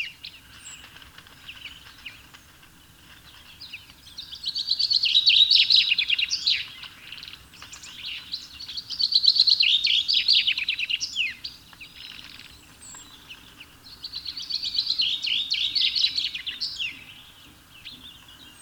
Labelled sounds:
Common Chaffinch (Fringilla coelebs)
- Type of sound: song